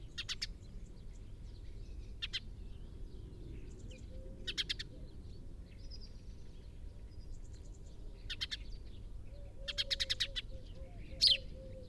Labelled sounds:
Eurasian Tree Sparrow (Passer montanus)
- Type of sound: call